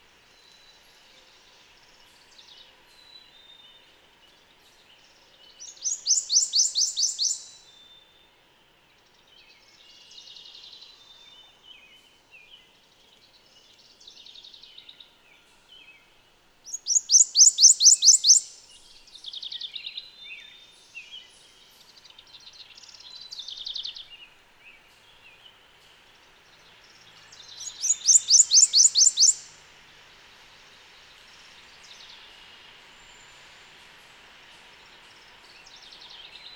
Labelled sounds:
Prothonotary Warbler (Protonotaria citrea)